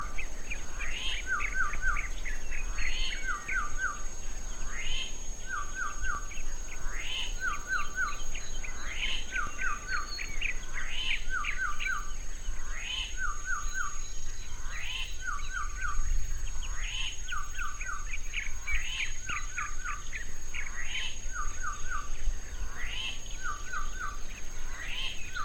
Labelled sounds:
Albertine Sooty Boubou (Laniarius holomelas)
- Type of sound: Song
- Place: Kahuzi-Biega National Park, Mount Bugulumiza, Congo (Democratic Republic)
- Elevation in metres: 2400
- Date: 2012-04-20
- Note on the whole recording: Duet. Natural vocalization. Not seen. Identified by Alfred Twinomujuni